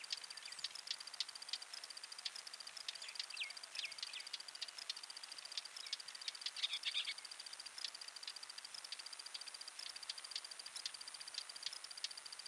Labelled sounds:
Sykes's Warbler (Iduna rama)